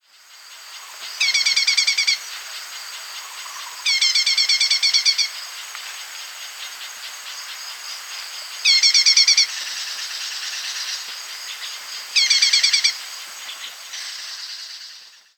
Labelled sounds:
Dark-necked Tailorbird (Orthotomus atrogularis)
- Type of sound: call
- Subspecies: nitidus
- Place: Yai Tai Moo 5 Community Forest, Muang Yai, Wiang Kaen District, Chiang Rai, Thailand
- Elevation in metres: 440
- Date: 2022-12-01 17:08